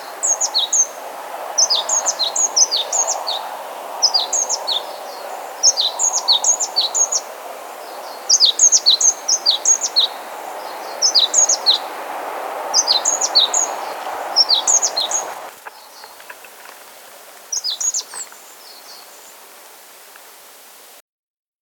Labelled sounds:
African Blue Tit (Cyanistes teneriffae)
- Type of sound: call